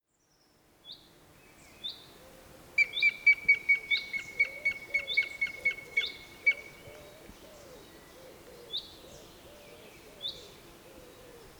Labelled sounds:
Grey-headed Woodpecker (Picus canus)
- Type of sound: song
- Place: Naturpark Stromberg-Heuchelberg, Baden-Württemberg, Germany
- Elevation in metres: 380
- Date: 2017-05-09 17:25